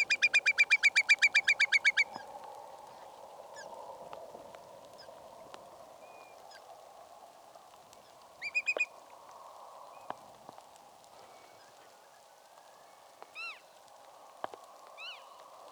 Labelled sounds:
Pink-footed Goose (Anser brachyrhynchus)
- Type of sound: alarm call